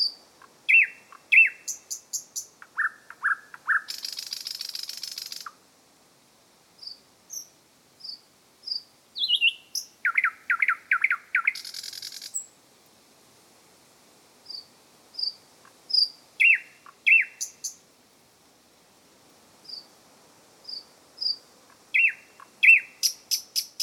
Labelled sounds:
Thrush Nightingale (Luscinia luscinia)
- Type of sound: song